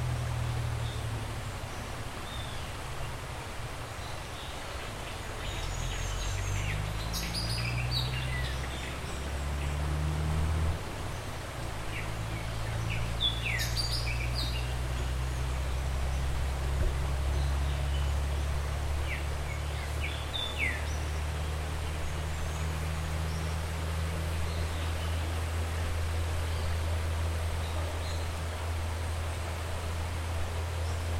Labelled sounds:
Olivaceous Saltator (Saltator olivascens)
- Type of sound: song